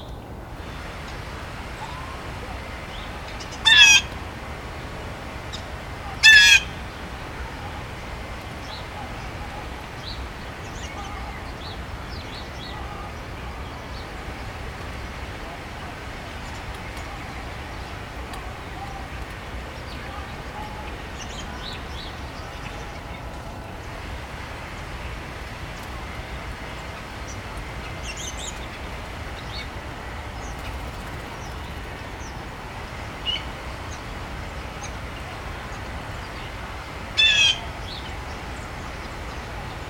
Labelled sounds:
Blue Jay (Cyanocitta cristata)